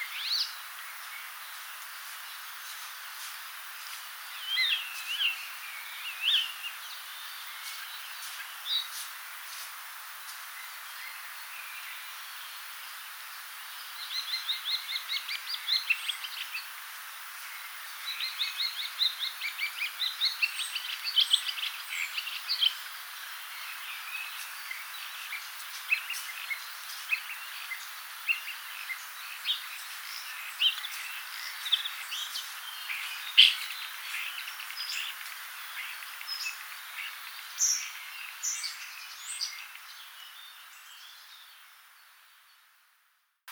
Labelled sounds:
Common Starling (Sturnus vulgaris)